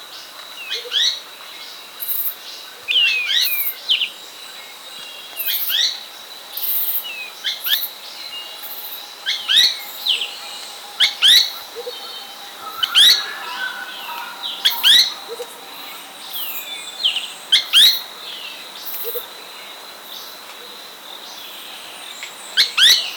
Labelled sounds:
Azara's Spinetail (Synallaxis azarae)
- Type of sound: song